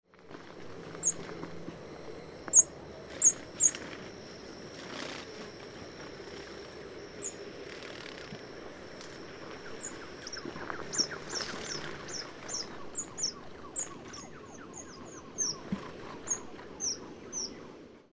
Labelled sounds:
Red Avadavat (Amandava amandava)
- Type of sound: call
- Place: FEA Tower Trail, Colo y Suva, Viti Levu, Fiji
- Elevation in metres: 280
- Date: 2012-06-23 15:00
- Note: A few individuals resting in a reedy area on roadside after bathing in puddle on track. Whirring of wings in post-bath preening can be heard